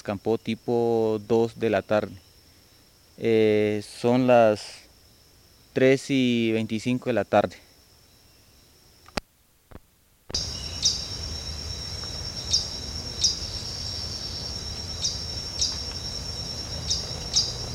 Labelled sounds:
Sparkling Violetear (Colibri coruscans)
- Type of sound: call
- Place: Reserva privada Yotoco, Yotoco, Valle del Cauca, Colombia
- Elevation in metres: 1400
- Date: 2002-02-13